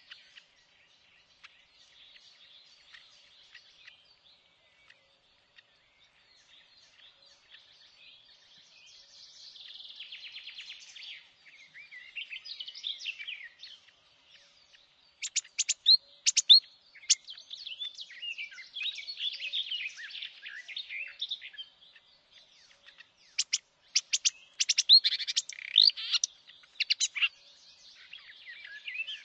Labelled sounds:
Marsh Warbler (Acrocephalus palustris)
- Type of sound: song